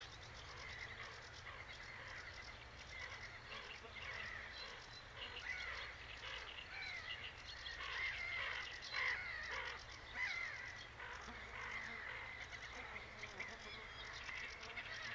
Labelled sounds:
Tufted Duck (Aythya fuligula)
- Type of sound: flight call
- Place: Russian Federation Alatyr, Russian Federation
- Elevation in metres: 80
- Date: 2013-06-08 08:00